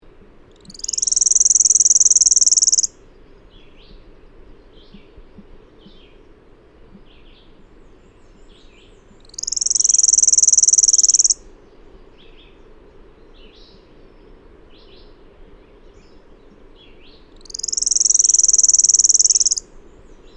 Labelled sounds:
Worm-eating Warbler (Helmitheros vermivorum)
- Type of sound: song
- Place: Steel Creek, Buffalo National River, Madison Co., Arkansas, United States
- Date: 2009-04-26 08:50